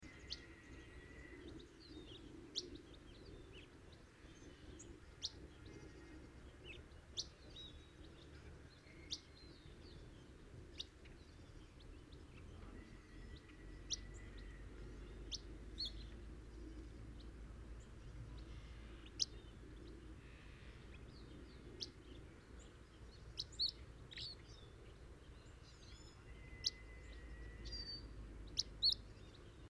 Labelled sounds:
American Dusky Flycatcher (Empidonax oberholseri)
- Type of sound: call
- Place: Localidad Barranca del Ehecatl, Mexico
- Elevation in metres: 2300
- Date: 2021-10-07 10:00